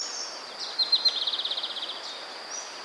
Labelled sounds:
Banda Myzomela (Myzomela boiei)
- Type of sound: song
- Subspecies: annabellae
- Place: Mt Waiwuli near Letwurung, East Babar, Maluku Barat Daya, Maluku, Indonesia
- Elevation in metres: 240
- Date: 2011-08-11 13:00
- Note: Single song